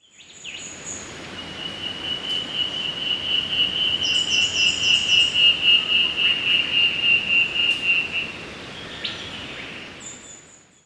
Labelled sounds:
Common Cicadabird (Edolisoma tenuirostre)
- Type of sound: song
- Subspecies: tenuirostre
- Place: Koah, Queensland, Australia
- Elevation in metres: 420
- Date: 2013-11-09 08:00